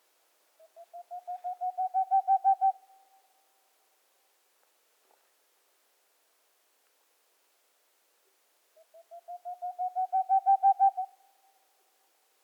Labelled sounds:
Boreal Owl (Aegolius funereus)
- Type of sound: song
- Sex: male
- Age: adult
- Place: Stolowe Mts. NP, Gmina Szczytna (near Szczytna), Powiat kłodzki, Województwo dolnośląskie, Poland
- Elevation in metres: 700
- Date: 2020-04-01 19:25